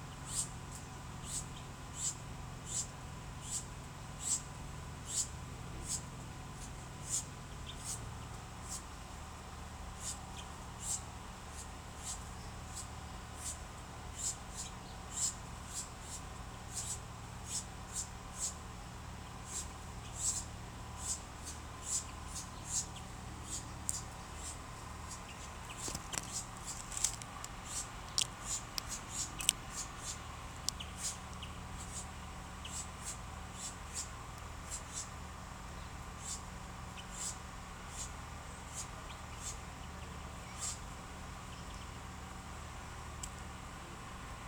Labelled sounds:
Compact Weaver (Ploceus superciliosus)